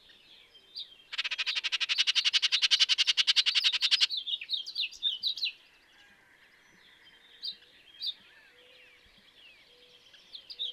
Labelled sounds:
Bullock's Oriole (Icterus bullockii)